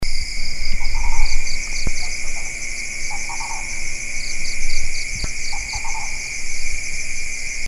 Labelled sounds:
Togian Boobook (Ninox burhani)
- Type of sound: song
- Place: Togian: hills near Wakai, Indonesia
- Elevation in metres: 90
- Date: 2011-06-21 19:30
- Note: poor recording but different site to my other recordings